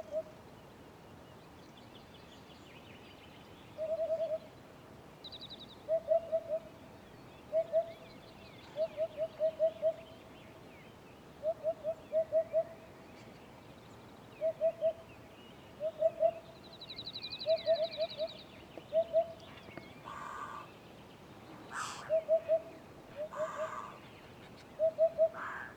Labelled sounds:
Eurasian Hoopoe (Upupa epops)
- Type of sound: song